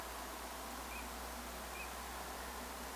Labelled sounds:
Eurasian Teal (Anas crecca)
- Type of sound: nocturnal flight call
- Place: La Chaumusse, Jura, Bourgogne-Franche-Comté, France
- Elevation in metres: 800
- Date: 2021-04-25 01:00